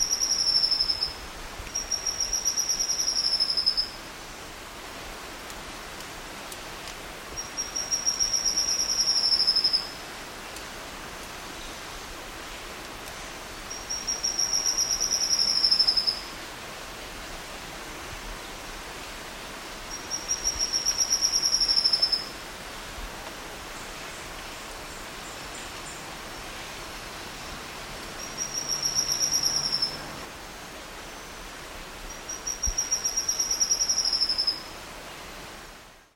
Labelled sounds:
Roraiman Antbird (Myrmelastes saturatus)
- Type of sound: song